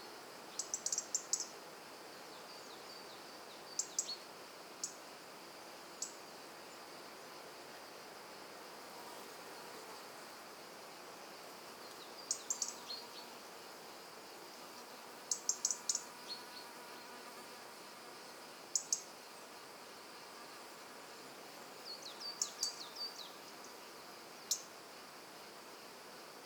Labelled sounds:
European Robin (Erithacus rubecula)
- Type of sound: call